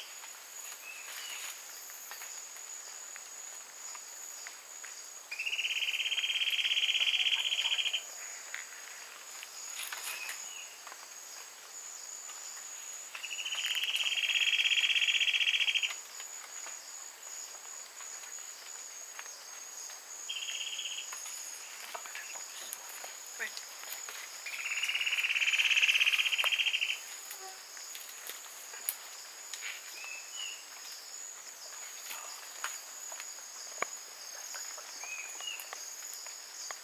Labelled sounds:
Chestnut-belted Gnateater (Conopophaga aurita)
- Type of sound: call